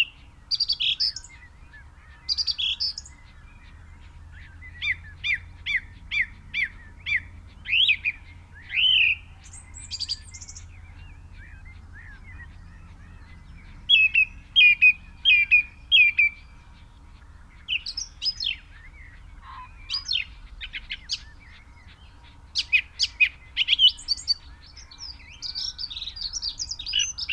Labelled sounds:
Song Thrush (Turdus philomelos)
- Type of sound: song